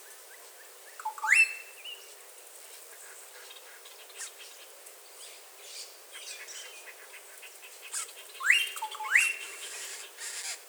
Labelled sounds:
Slate-colored Boubou (Laniarius funebris)
- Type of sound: song
- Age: adult
- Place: Tsavo N. Park (near Voi), Tsavo N. Park, Taita-Taveta County, Kenya
- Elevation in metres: 550
- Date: 2022-04-20 12:00
- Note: two strophes of song